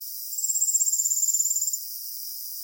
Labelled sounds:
Greyish Piculet (Picumnus granadensis)
- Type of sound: song
- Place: Reserva Natural La Montaña del Ocaso, Quimbaya, Quindío, Colombia
- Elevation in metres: 1000
- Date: 2007-03-17 10:00